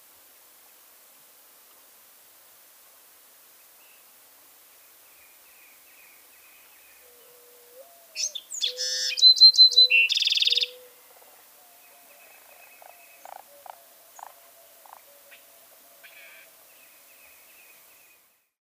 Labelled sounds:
Bewick's Wren (Thryomanes bewickii)